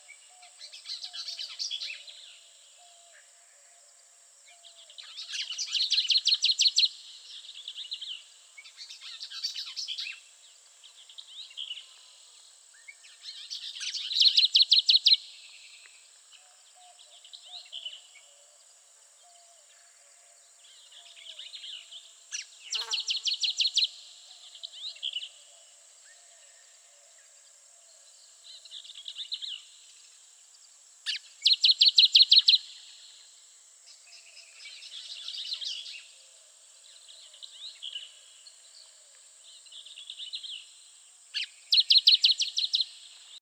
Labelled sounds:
Canyon Towhee (Melozone fusca)
- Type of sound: song